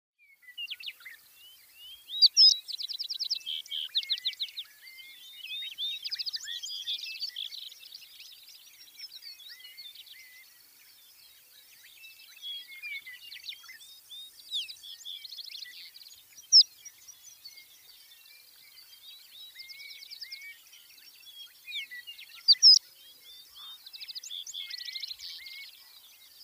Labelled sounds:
Horned Lark (Eremophila alpestris)
- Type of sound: call, song
- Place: BLM grasslands, north of Glasgow, Valley County, Montana, United States
- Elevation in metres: 850
- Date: 2015-06-05 06:45